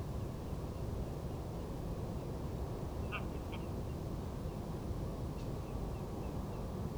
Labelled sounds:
Greylag Goose (Anser anser)
- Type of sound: flight call, nocturnal flight call
- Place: Arrondissement de Caen (near Feuguerolles-Bully), Calvados, Normandie, France
- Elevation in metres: 60
- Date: 2022-12-01 03:18